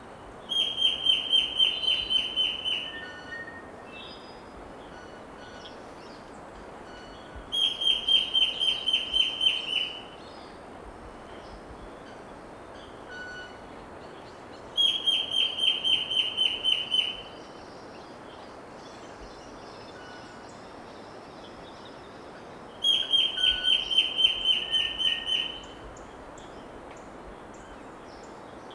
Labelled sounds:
Zeledon's Antbird (Percnostola zeledoni)
- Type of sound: song
- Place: Mindo, San Miguel de los Bancos, Pichincha, Ecuador
- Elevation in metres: 1300
- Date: 1996-11-28 07:00